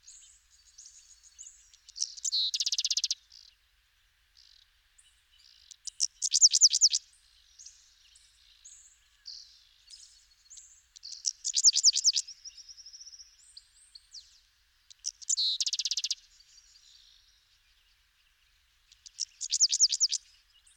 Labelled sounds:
Grass Wren (Cistothorus platensis)
- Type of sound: song